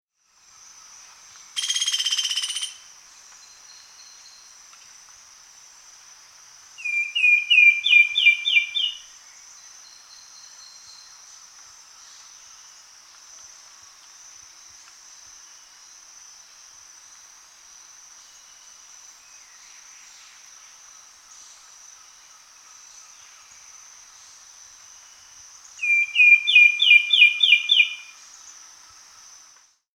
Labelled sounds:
Sooty Antbird (Percnostola fortis)
- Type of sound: call, song
- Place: ACTS Explornapo, Loreto, Peru
- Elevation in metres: 120
- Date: 2010-07-23 6:45